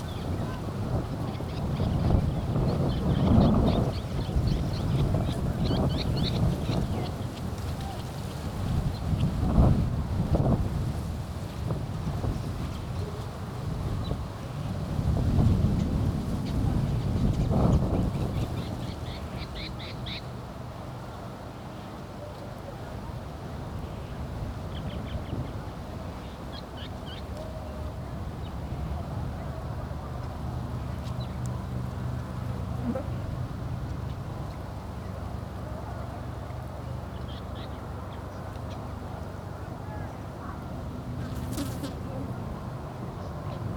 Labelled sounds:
Scissor-tailed Kite (Chelictinia riocourii)
- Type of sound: call